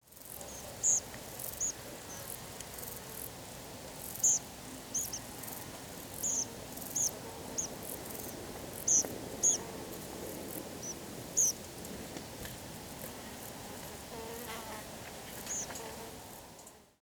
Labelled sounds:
Tree Pipit (Anthus trivialis)
- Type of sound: flight call
- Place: Cordes-sur-Ciel, Tarn, Occitanie, France
- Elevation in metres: 280
- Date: 2021-09-05 11:00
- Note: High-pass filtered (1000Hz, 6dB). dc-r302 + clippy em272 + 30cm parabola